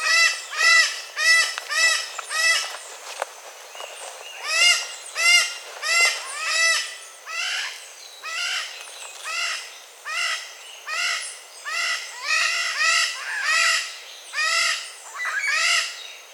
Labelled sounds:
Black-billed Amazon (Amazona agilis)
- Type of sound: call